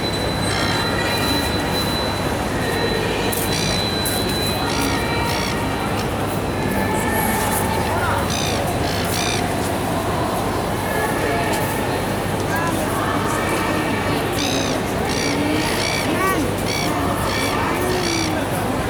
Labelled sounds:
Silver Gull (Chroicocephalus novaehollandiae)
- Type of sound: call